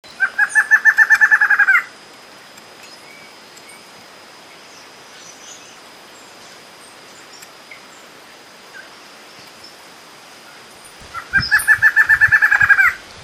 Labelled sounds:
Chestnut-backed Antshrike (Thamnophilus palliatus)
- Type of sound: song
- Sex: male
- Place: Porto Franco, Maranhão Ecopousada Brasil, Brazil
- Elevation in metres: 280
- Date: 2018-07-11 10:04